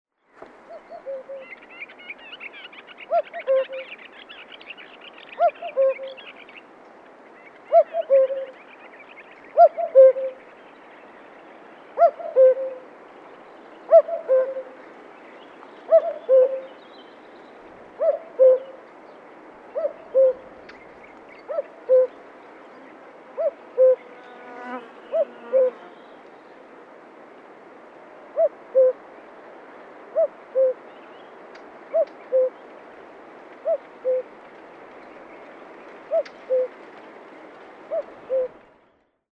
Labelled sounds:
Common Cuckoo (Cuculus canorus)
- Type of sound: song
- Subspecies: canorus
- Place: Korgalzhyn region, Akmola, Kazakhstan
- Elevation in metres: 320
- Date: 2013-05-15 18:00
- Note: Male chasing a female in flight